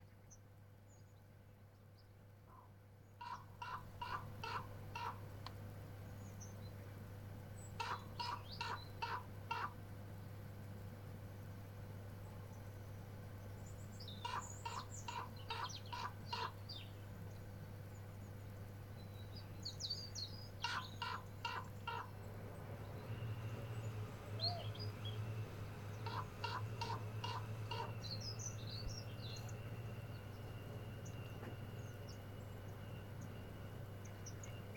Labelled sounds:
Northern Raven (Corvus corax)
- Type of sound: call
- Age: adult
- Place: Great Britain (near Falkirk), Falkirk, Scotland, United Kingdom
- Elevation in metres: 10
- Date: 2021-08-19 14:00